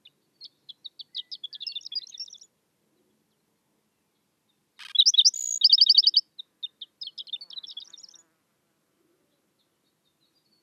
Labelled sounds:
Black-throated Sparrow (Amphispiza bilineata)
- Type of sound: song